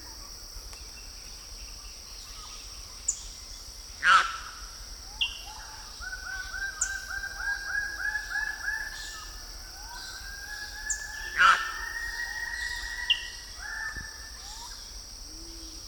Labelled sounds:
Trumpet Manucode (Phonygammus keraudrenii)